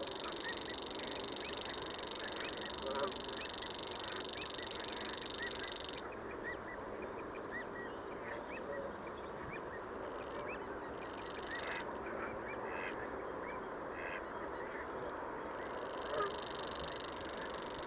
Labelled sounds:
Common Grasshopper Warbler (Locustella naevia)
- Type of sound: song